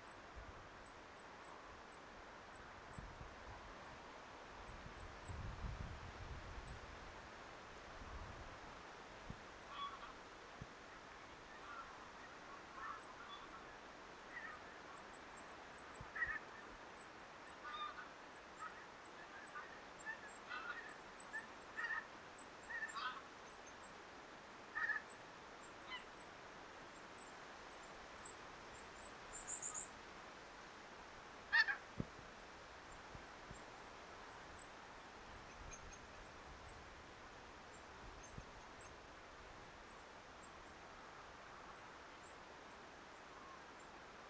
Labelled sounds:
Goldcrest (Regulus regulus)
- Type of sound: call